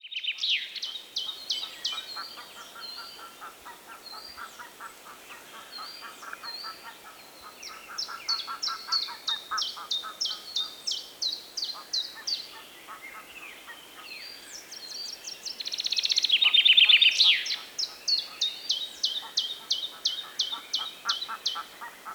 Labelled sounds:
Red-throated Loon (Gavia stellata)
- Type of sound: flight call
- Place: Sipoonkorpi, Sipoo, Uusimaa, Finland
- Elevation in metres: 40
- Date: 2021-04-30 10:00
- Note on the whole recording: Circling around the area. Same bird as XC661619